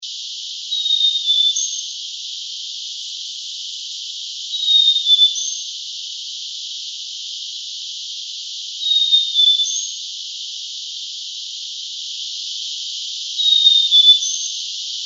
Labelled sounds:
Slaty-backed Nightingale-Thrush (Catharus fuscater)
- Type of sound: song
- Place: RNA El Dorado, Sierra de Santa Marta, Magdalena, Colombia
- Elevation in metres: 2000
- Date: 2007-08-15 06:30
- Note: I have no idea what this is. Help appreciated!